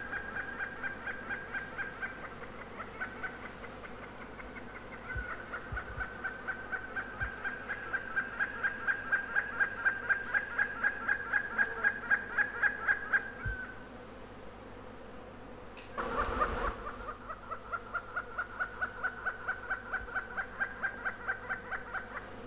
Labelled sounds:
Grey-headed Kite (Leptodon cayanensis)
- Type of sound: call